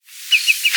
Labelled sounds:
Marsh Sandpiper (Tringa stagnatilis)
- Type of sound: flight call
- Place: Hyères, Var, Provence-Alpes-Côte d'Azur, France
- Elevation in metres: 0
- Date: 2017-04-27 18:30